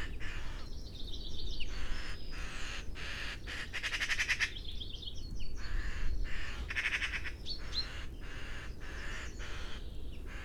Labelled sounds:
Eurasian Magpie (Pica pica)